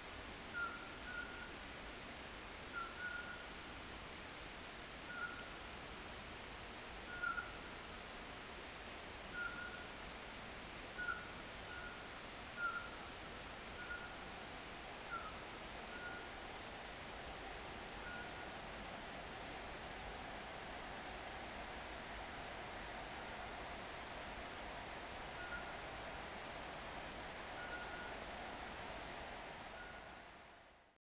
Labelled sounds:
Eurasian Pygmy Owl (Glaucidium passerinum)
- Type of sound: song